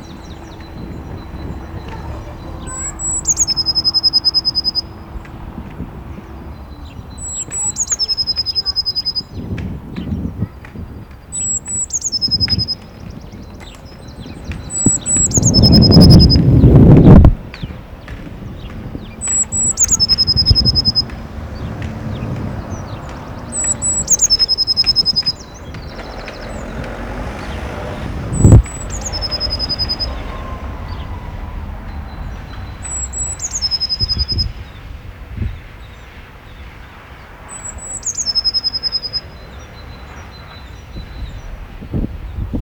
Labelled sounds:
Eurasian Blue Tit (Cyanistes caeruleus)
- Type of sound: song